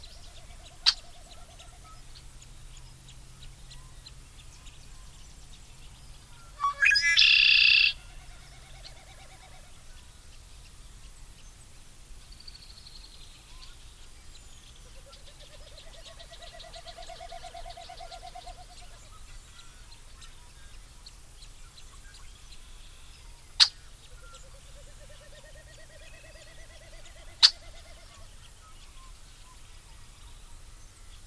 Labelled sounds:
Red-winged Blackbird (Agelaius phoeniceus)